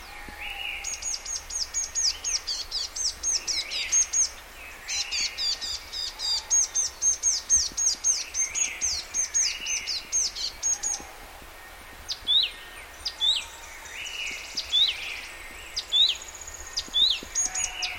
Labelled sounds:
Rufous-vented Tit (Periparus rubidiventris)
- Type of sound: call
- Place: Beishan National Forest Park, Haidong, Qinghai, China
- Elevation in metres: 3200
- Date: 2014-07-01 10:00